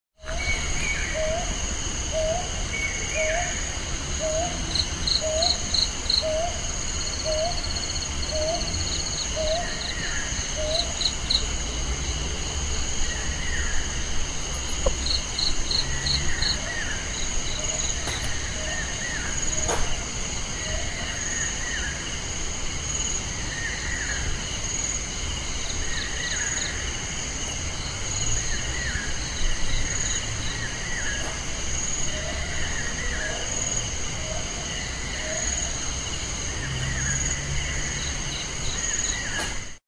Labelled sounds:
Brown Hawk-Owl (Ninox scutulata)
- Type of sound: call
- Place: Punchavayal - Begur - Wayanad, Kerala, India
- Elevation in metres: 750
- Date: 2015-04-12 01:30
- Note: Common hawk cuckoo and the brown hawk owl in the moonlit night